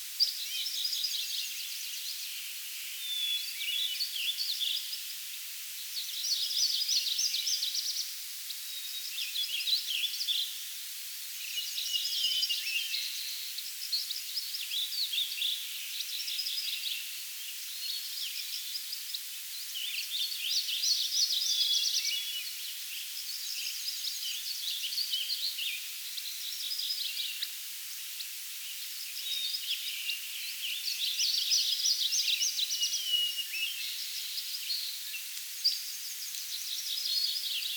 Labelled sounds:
Nashville Warbler (Leiothlypis ruficapilla)
- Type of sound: song